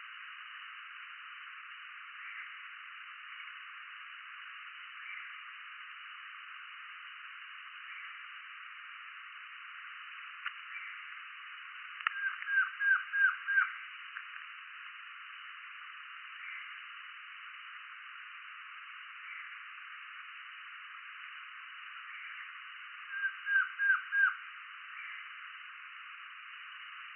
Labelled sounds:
Masked Trogon (Trogon personatus)
- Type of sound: call